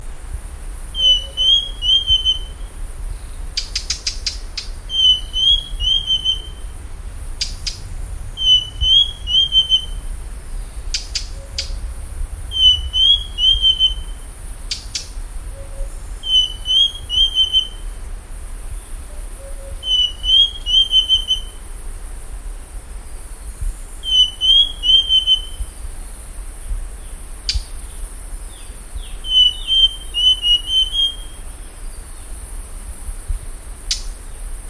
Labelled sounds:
Pale Blue Flycatcher (Cyornis unicolor)
- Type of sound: call, song
- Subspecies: cyanopolia
- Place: Yang Highlands, Gading, Probolinggo, Jawa Timur, Indonesia
- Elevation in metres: 1800
- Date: 1989-07-02 14:41